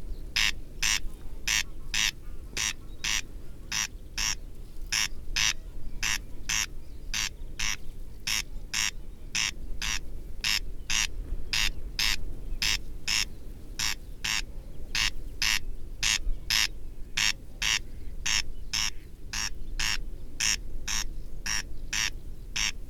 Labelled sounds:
Corn Crake (Crex crex)
- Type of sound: song